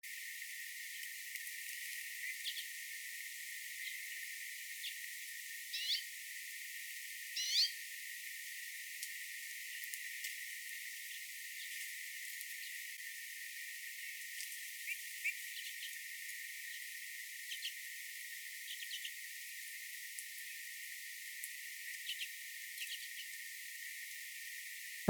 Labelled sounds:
Common Redpoll (Acanthis flammea)
- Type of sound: call, flight call
- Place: Cheboksary, gorod Cheboksary, Республика Чувашская - Чувашия, Russian Federation
- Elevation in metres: 190
- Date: 2014-11-27 10:30